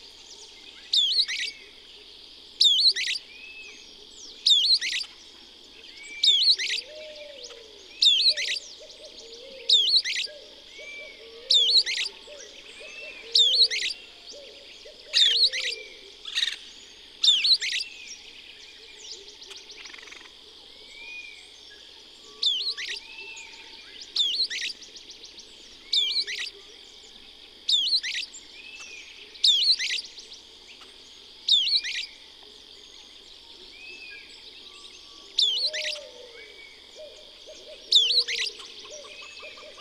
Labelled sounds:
Sulphur-bellied Flycatcher (Myiodynastes luteiventris)
- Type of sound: dawn song